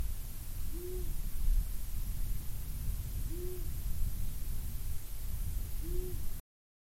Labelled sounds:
Long-eared Owl (Asio otus)
- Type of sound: song
- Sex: male
- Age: adult
- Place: Étivey, Yonne, Bourgogne-Franche-Comté, France
- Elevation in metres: 280
- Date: 2017-04-10 22:00